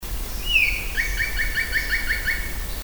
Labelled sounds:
Cinnamon-browed Melidectes (Melidectes ochromelas)
- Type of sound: call
- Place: between Attenborough and Japanese Camp, Arfak Mountains, Papua, Indonesia
- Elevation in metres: 2100
- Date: 2008-08-20